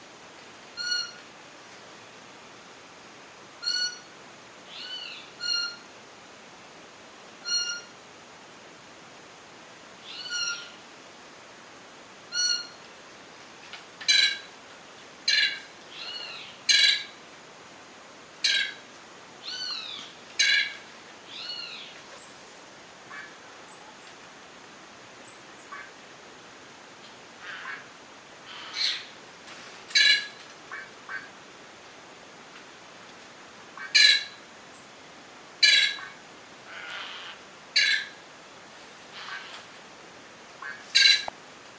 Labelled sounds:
White-naped Jay (Cyanocorax cyanopogon)
- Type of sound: call, song
- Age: adult
- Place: Monte Alegre, Comunidade Tinguizal Kalunga, Goiás, Brazil
- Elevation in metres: 460
- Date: 2023-03-23 14:18
- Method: in the hand